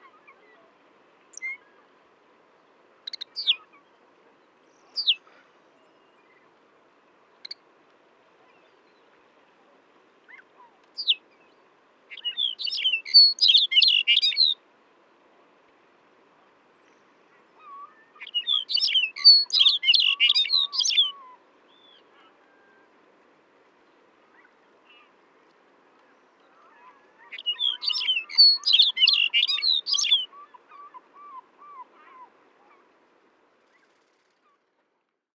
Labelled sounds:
Lapland Longspur (Calcarius lapponicus)